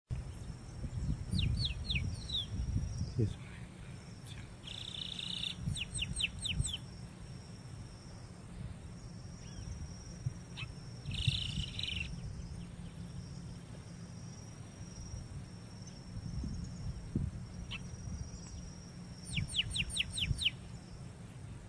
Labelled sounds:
Unicolored Blackbird (Agelasticus cyanopus)
- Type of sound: call, song
- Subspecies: cyanopus
- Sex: female, male
- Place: Isla Apipé Grande, Corrientes, Argentina, -27.29, -56.56
- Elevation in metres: 60
- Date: 1999-10-13 11:30
- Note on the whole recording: Songs and calls of 3 males . Females were hidden in marsh vegetation, possibly nesting